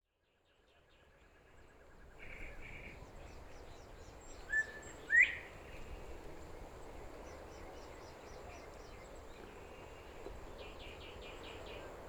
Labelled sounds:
Yucatan Bobwhite (Colinus nigrogularis)
- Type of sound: song
- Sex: male
- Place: Sisal, Hunucmá, Yucatán, Mexico
- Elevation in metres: 0
- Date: 2018-05-23 07:00
- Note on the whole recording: Microphone parabolic stereo ornitronik and zoom f4